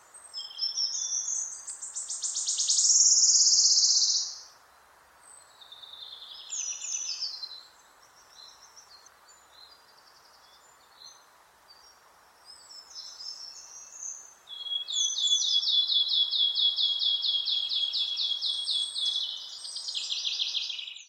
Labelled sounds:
Wood Warbler (Phylloscopus sibilatrix)